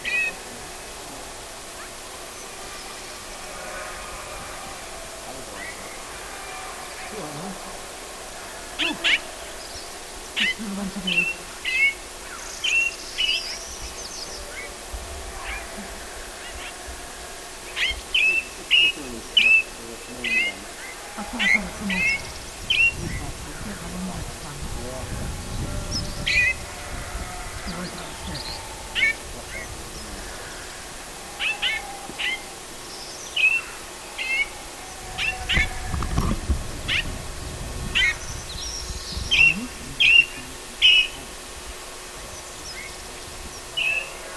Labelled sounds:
White-winged Grosbeak (Mycerobas carnipes)
- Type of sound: call